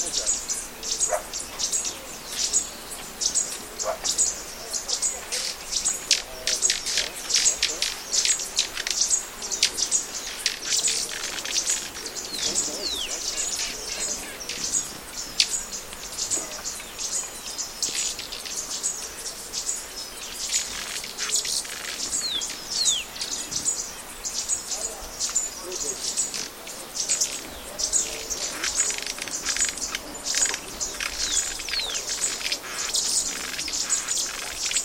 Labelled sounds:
Lesser Violetear (Colibri cyanotus)
- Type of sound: song
- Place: Museo Mallqui, Leymebamba District, Chachapoyas, San Martin, Peru
- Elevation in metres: 2200
- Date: 2014-05-17 10:30
- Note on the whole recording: Lekking bird near the feeders